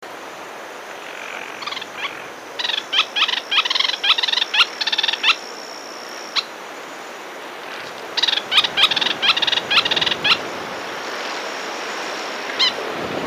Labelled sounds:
Rufous-capped Spinetail (Synallaxis ruficapilla)
- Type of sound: call, song
- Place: Balneário Itapema do Norte, Itapoá, SC, Brazil
- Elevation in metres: 10
- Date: 2008-12-29 19:45